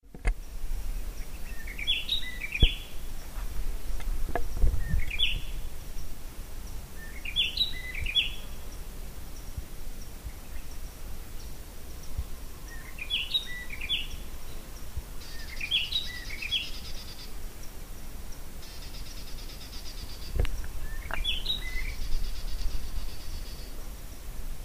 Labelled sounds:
Hume's Wheatear (Oenanthe albonigra)
- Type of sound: song
- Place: Al Batinah North Governorate, Oman
- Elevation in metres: 480
- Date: 2014-10-03 07:30
- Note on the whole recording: Song - given from wires by a single bird; another nearby. Song in this recording sounds a little more definitely structured, cheery and repetitive than many individuals of this species do. Hume's Wheatears (which are resident at this site) were, on this visit, seen to chase newly arrived Red-tailed Wheatears several times